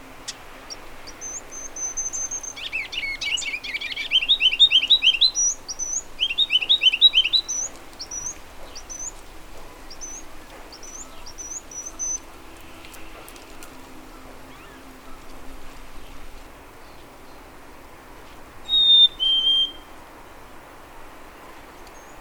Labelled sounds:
Ruby-crowned Kinglet (Corthylio calendula)
- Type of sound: song